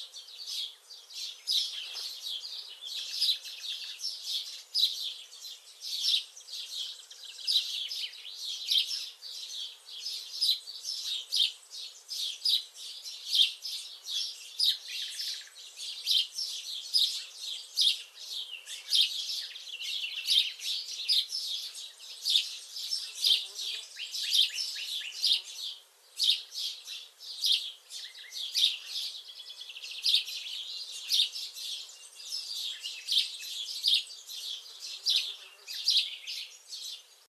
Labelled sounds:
House Sparrow (Passer domesticus)